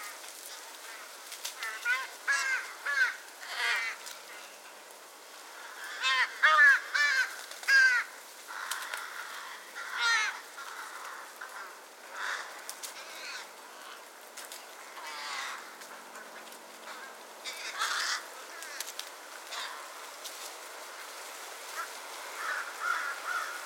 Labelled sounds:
American Crow (Corvus brachyrhynchos)
- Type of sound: call